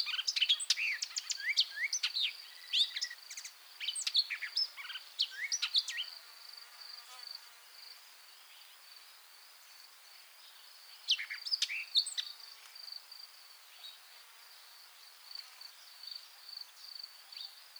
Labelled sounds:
Hooded Oriole (Icterus cucullatus)